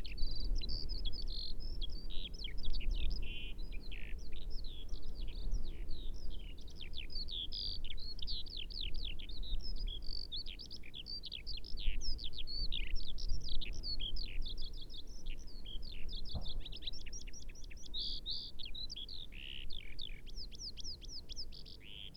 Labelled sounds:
Eurasian Skylark (Alauda arvensis)
- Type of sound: song